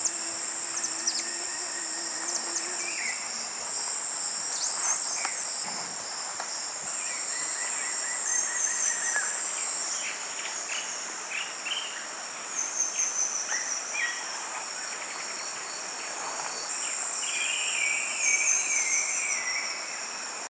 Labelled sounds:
White-eyed Stipplethroat (Epinecrophylla leucophthalma)